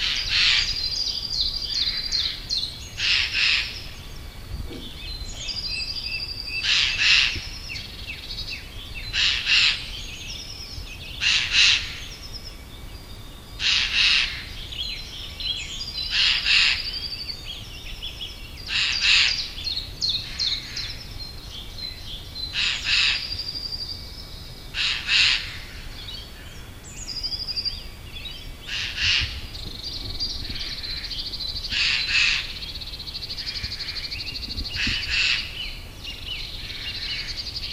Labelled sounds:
Eurasian Jay (Garrulus glandarius)
- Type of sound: call
- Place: Biscarrosse, Landes, Aquitaine, France
- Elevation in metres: 20
- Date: 2015-04-03 11:00
- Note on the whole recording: Two jays were calling loudly while chasing each other among branches. Then, they perched on two different trees on each side of a canal between two lakes. Probably a territorial behaviour